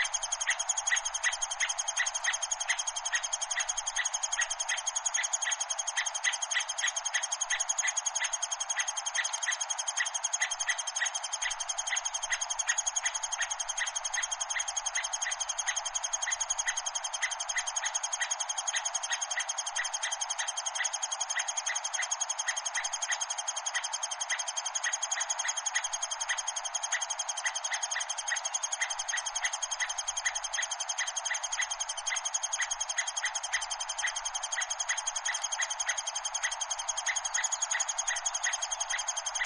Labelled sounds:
Eurasian Three-toed Woodpecker (Picoides tridactylus)
- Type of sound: begging call